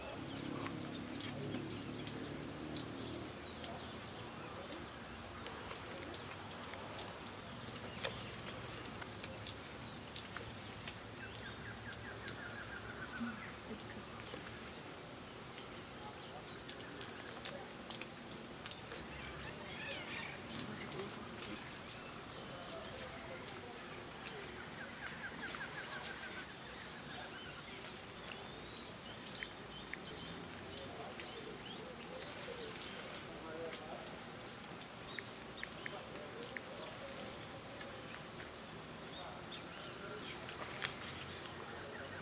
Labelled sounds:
Versicolored Emerald (Chrysuronia versicolor)
- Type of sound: call, flight call
- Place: Feliz Natal, Mato Grosso, Brazil
- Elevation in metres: 340
- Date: 2023-02-23 8:23